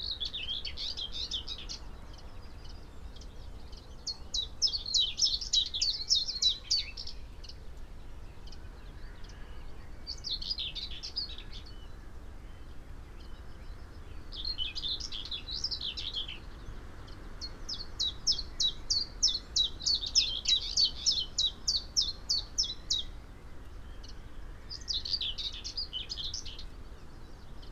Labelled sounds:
Common Chiffchaff (Phylloscopus collybita)